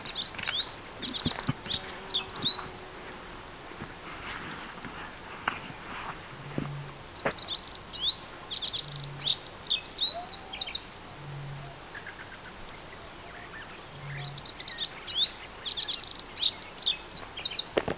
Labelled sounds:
Olive-backed Pipit (Anthus hodgsoni)
- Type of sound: song